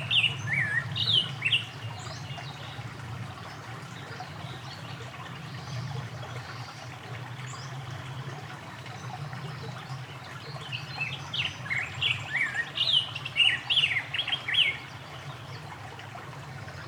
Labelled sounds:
Black-headed Grosbeak (Pheucticus melanocephalus)
- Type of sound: song